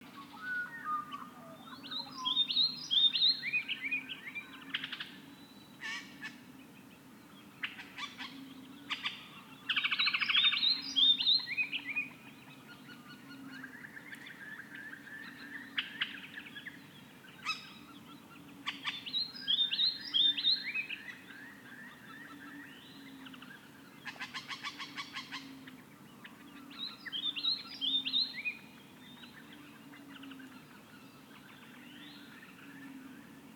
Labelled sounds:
Weebill (Smicrornis brevirostris)
- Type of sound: call, dawn song, song
- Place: Ferries McDonald Conservation Park, Murray Bridge, South Australia, Australia
- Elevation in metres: 70
- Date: 2022-03-27 06:00